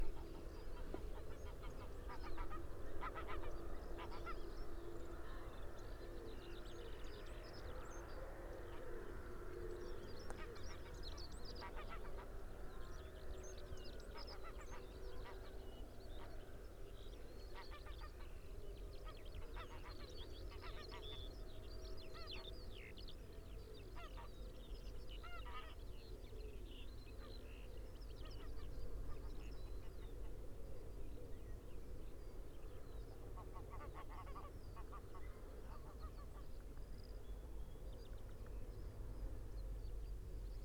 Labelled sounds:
Greylag Goose (Anser anser)
- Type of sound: call, flight call
- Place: Ryedale District, (near West Lutton), North Yorkshire, England, United Kingdom
- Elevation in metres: 90
- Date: 2021-04-04 07:03